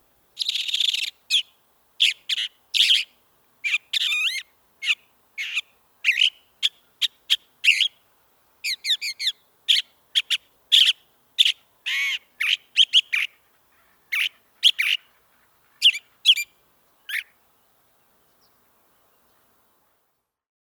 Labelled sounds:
California Thrasher (Toxostoma redivivum)
- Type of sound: song